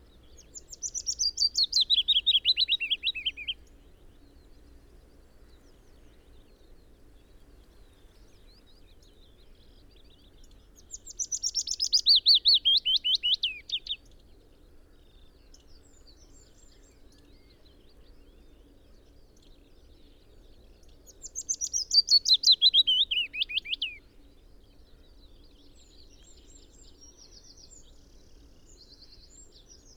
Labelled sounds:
Willow Warbler (Phylloscopus trochilus)
- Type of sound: song